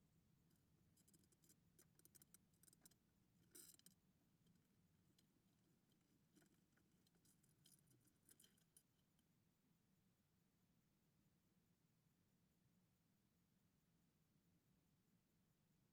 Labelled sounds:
Pholidoptera littoralis
- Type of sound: calling song